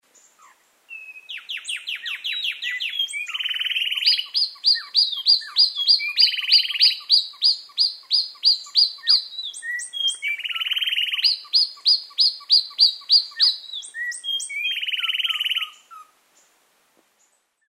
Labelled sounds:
Sepia-brown Wren (Cinnycerthia olivascens)
- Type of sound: song
- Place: Ventanas Peak Road, Jardin, Antioquia, W Andes, Colombia
- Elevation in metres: 2600
- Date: 2019-04-15 10:30